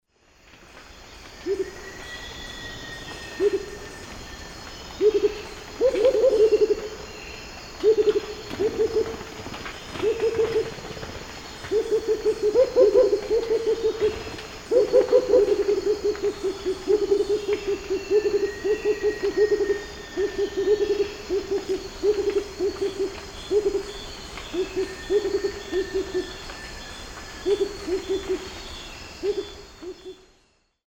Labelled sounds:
Rufous Motmot (Baryphthengus martii)
- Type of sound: song
- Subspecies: semirufus
- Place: Esmeraldas: Corriente Grande, Estero Sabalito, Río Chimbagal, Ecuador
- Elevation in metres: 100
- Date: 2001-03-14